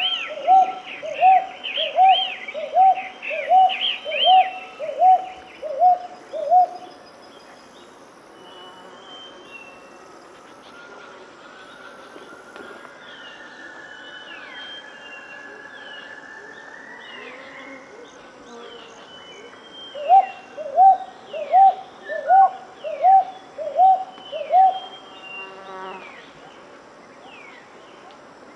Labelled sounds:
Sultan's Cuckoo-Dove (Macropygia doreya)
- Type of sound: song